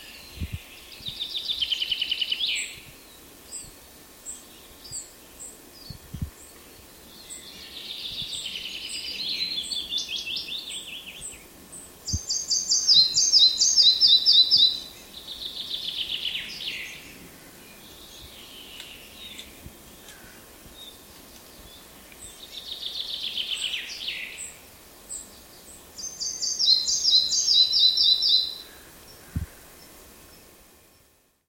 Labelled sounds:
Red-breasted Flycatcher (Ficedula parva)
- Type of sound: song